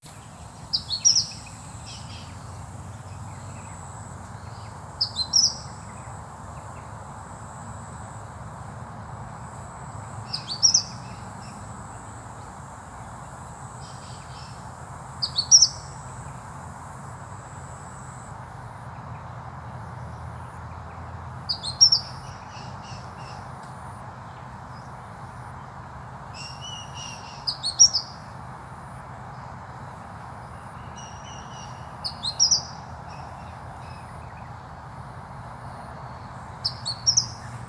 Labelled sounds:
Mistletoebird (Dicaeum hirundinaceum)
- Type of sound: song
- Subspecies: hirundinaceum
- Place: Aspley, Brisbane City, Queensland, Australia
- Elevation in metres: 30
- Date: 2021-03-28 10:46